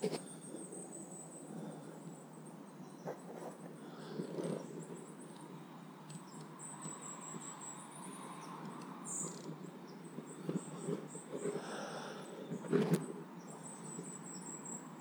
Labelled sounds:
Common Blackbird (Turdus merula)
- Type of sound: call